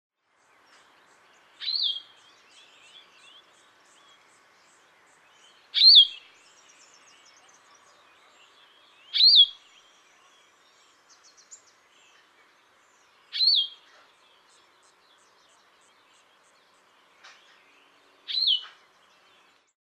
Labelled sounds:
Sombre Greenbul (Andropadus importunus)
- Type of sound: call
- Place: Kirstenbosch Botanical Garden, Cape Town, Western Cape, South Africa
- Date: 2017-10-02 10:00